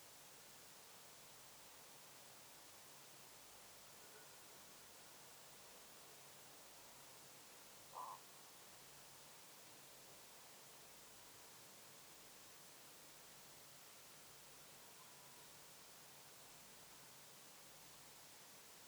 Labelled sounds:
Eurasian Bittern (Botaurus stellaris)
- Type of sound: nocturnal flight call